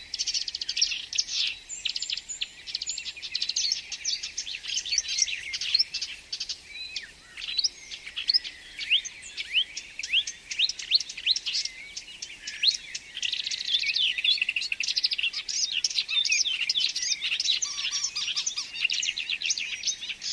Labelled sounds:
Marsh Warbler (Acrocephalus palustris)